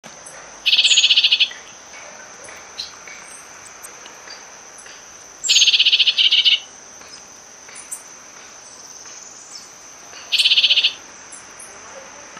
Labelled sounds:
Green-chinned Euphonia (Euphonia chalybea)
- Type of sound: song
- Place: São Francisco de Paula, Rio Grande do Sul, Brazil
- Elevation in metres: 900
- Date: 2018-03-06 14:06